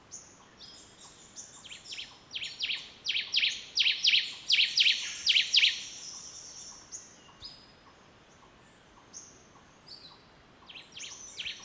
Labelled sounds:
Evergreen Forest Warbler (Bradypterus lopezi)
- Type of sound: song
- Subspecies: usambarae
- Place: Uluguru Mts. Above Tegetero Mission, Tanzania
- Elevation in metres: 1400
- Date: 2015-09-11 09:30